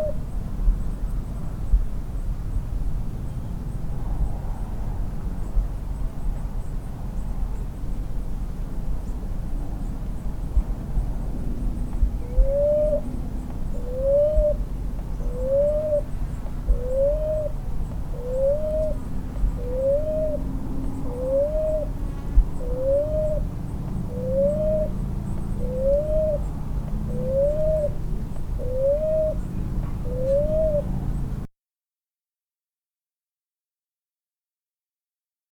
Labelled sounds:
Common Ground Dove (Columbina passerina)
- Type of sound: song